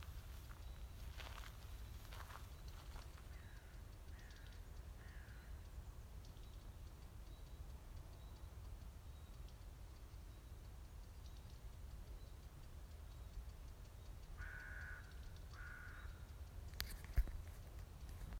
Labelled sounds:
Black Redstart (Phoenicurus ochruros)
- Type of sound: call